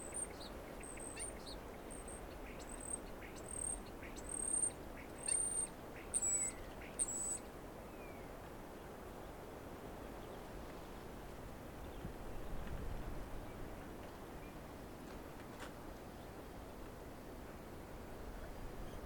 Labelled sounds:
Common Starling (Sturnus vulgaris)